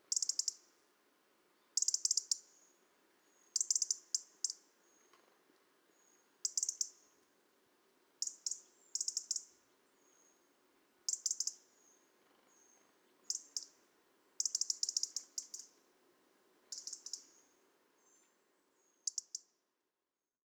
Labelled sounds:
European Robin (Erithacus rubecula)
- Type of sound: alarm call